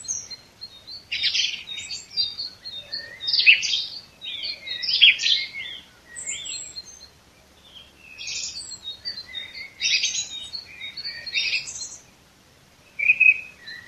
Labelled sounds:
Song Thrush (Turdus philomelos)